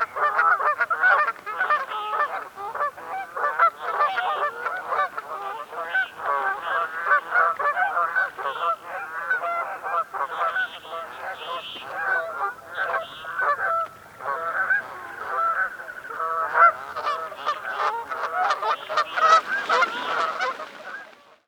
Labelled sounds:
Canada Goose (Branta canadensis)
- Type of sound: call